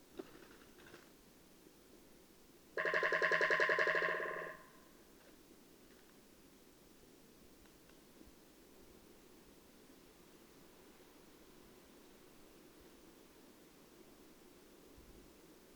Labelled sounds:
Eurasian Three-toed Woodpecker (Picoides tridactylus)
- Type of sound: drumming